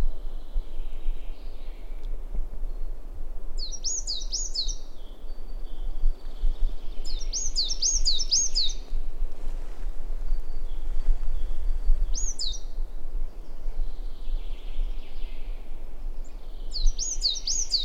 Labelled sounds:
Coal Tit (Periparus ater)
- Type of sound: song